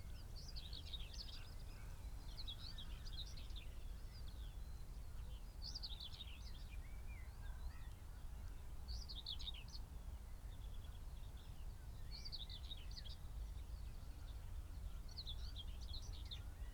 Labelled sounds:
Common Whitethroat (Curruca communis)
- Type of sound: song